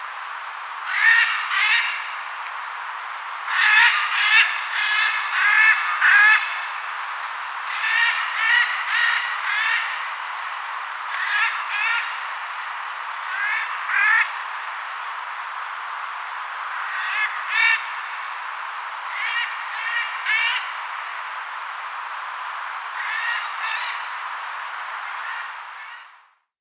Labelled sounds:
Military Macaw (Ara militaris)